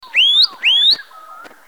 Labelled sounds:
Leaden Flycatcher (Myiagra rubecula)
- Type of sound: song
- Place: Wayau, Indonesia
- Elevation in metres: 8
- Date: 2019-08-29 06:36